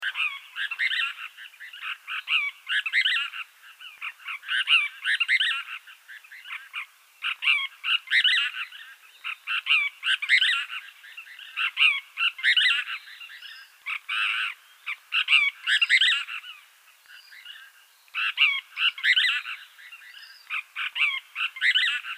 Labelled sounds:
Cassin's Kingbird (Tyrannus vociferans)
- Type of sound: dawn song
- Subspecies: vociferans
- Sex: male
- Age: adult
- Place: Mike's Sky Rancho, Sierra San Pedro Martir, Baja California, Mexico
- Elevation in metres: 1200
- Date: 2021-05-19 05:03
- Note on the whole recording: not seen; No 1 audible in the background; recording curtailed when the ranch dogs woke up